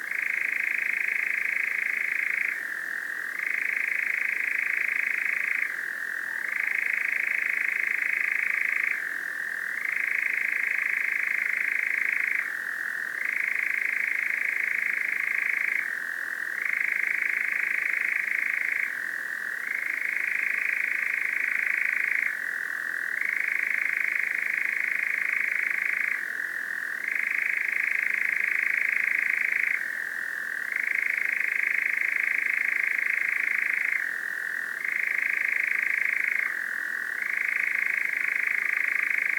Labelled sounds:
European Nightjar (Caprimulgus europaeus)
- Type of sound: song